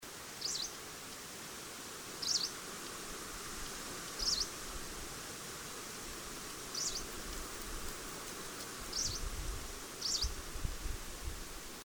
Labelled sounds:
Green Warbler (Phylloscopus nitidus)
- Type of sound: song
- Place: AM India indroda nature park
- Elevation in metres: 10
- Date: 2011-10-11